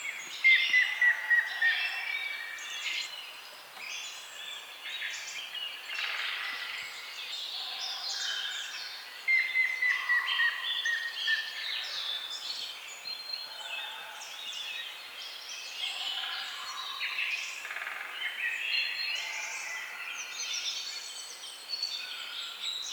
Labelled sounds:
Grey-headed Woodpecker (Picus canus)
- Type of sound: song
- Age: adult
- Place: NSG Seeholz (near Dießen am Ammersee), Landsberg/L., Oberbayern, Bayern, Germany
- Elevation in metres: 550
- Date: 2021-02-21 07:09
- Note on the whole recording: singing inmidst the morning singers, more slowly than XC629935